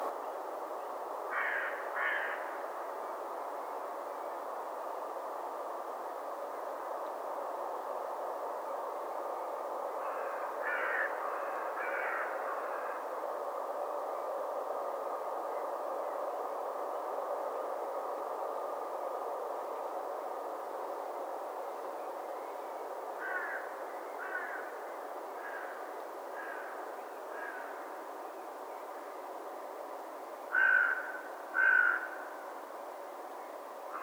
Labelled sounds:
Carrion Crow (Corvus corone)
- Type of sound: call
- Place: Augsburg, Siebenbrunn, Siebenbrunner Wiese, Germany
- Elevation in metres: 500
- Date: 2016-07-07 04:00
- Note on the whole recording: at the edge of mixed forest --recorder was fastened in a bush of this large meadow (mainly agriculturally unused) - sound was trapped